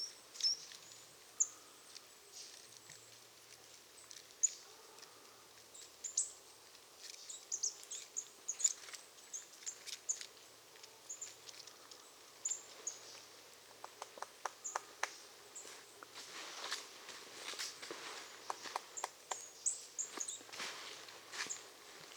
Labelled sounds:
Marsh Tit (Poecile palustris)